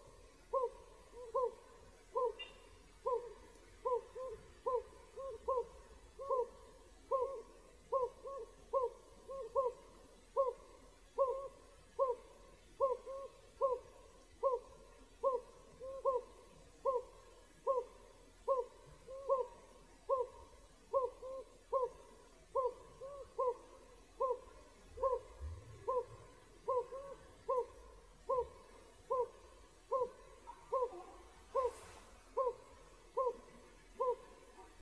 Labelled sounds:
Pallid Scops Owl (Otus brucei)